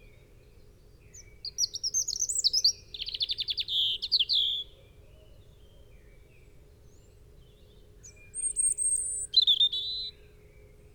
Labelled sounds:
European Robin (Erithacus rubecula)
- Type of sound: song